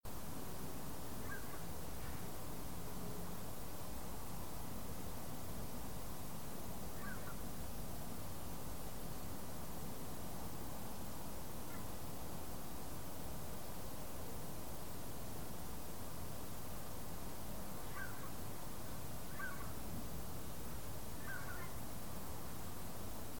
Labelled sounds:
Greater White-fronted Goose (Anser albifrons)
- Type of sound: nocturnal flight call
- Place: Amersfoort, Graaf Janlaan, Utrecht, Netherlands
- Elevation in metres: 10
- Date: 2018-12-11 23:30
- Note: anser albifrons?